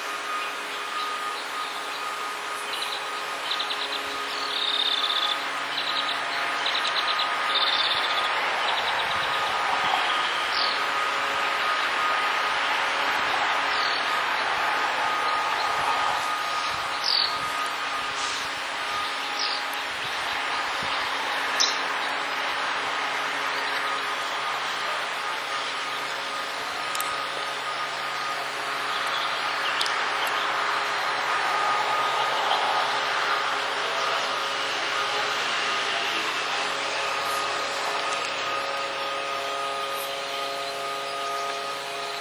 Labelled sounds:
European Greenfinch (Chloris chloris)